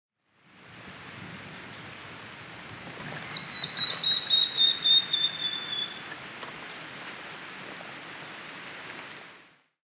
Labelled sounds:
Maroon Woodpecker (Blythipicus rubiginosus)
- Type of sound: song
- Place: Fraser's Hill, Pahang, Malaysia
- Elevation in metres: 1200
- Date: 2019-09-10 16:30